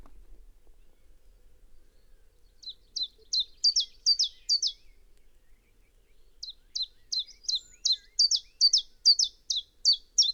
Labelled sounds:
Common Chiffchaff (Phylloscopus collybita)
- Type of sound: song
- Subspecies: collybita
- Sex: male
- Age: adult
- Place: Ryedale District (near West Lutton), North Yorkshire, England, United Kingdom
- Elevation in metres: 120
- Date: 2023-05-20 06:45
- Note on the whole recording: Chiffchaff song ... not edited ... background noise... hitch kicker